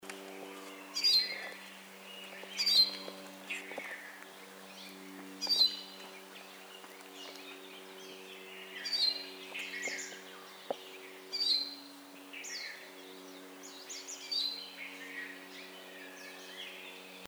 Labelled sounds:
Oahu Amakihi (Chlorodrepanis flava)
- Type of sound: call
- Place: St. Louis Heights above Diamond Head, Oahu, HA, United States
- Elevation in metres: 300
- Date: 2014-04-05 10:30
- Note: Natural calls from an unseen bird in canopy of exotic Norfolk Island Pine forest on ridgetop